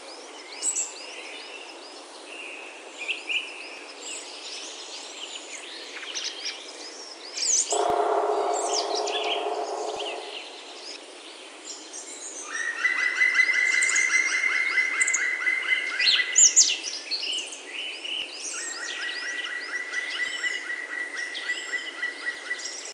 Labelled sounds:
Black Woodpecker (Dryocopus martius)
- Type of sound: drumming